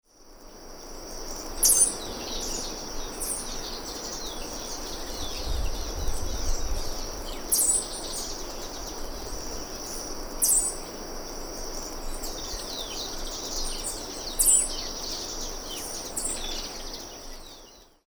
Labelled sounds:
Swallow Tanager (Tersina viridis)
- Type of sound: call, calls
- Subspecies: occidentalis
- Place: Pichincha: Mindo area, Ecuador
- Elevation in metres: 1235